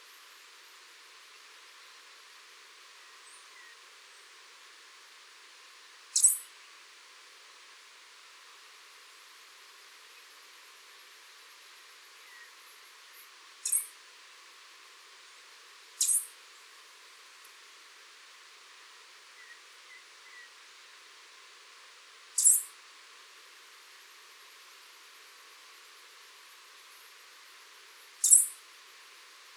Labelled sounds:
Swallow Tanager (Tersina viridis)
- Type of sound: call